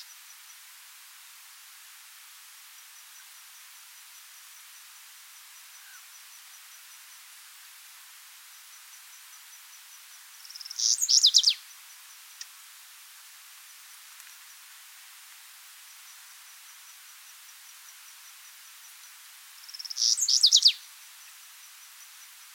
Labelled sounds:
Cinnamon-breasted Bunting (Emberiza tahapisi)
- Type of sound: song